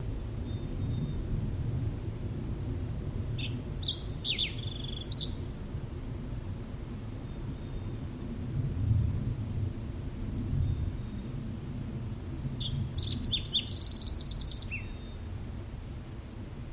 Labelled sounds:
Green-tailed Towhee (Pipilo chlorurus)
- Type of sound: song
- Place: Sisters, Deschutes County, Oregon, United States
- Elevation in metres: 1000
- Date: 2021-06-12 15:35